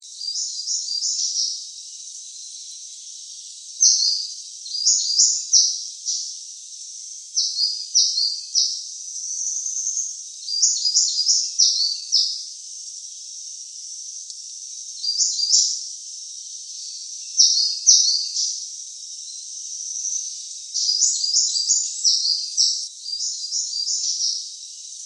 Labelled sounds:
Yellow-throated Woodland Warbler (Phylloscopus ruficapilla)
- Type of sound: song
- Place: Ndundulu, Udzungwa Mts, Iringa Region, Tanzania
- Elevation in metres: 1720